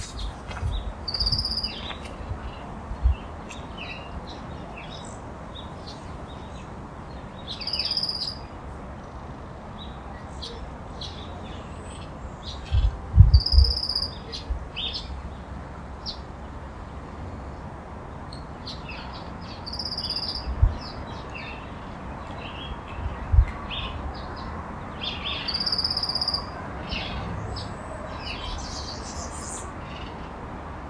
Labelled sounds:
Black Cuckooshrike (Campephaga flava)
- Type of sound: call
- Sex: male
- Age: adult
- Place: City of Johannesburg Metropolitan Municipality (near Randburg), City of Johannesburg Metropolitan Municipality, Gauteng, South Africa
- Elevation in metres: 1500
- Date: 2020-06-10 16:30